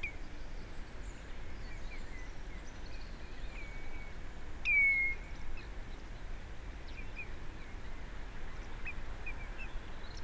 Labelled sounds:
Common Redshank (Tringa totanus)
- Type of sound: call